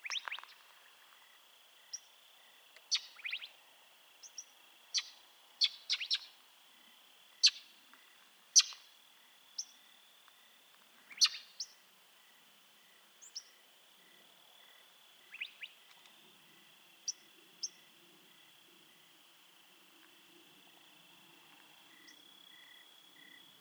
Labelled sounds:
Curve-billed Thrasher (Toxostoma curvirostre)
- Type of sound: call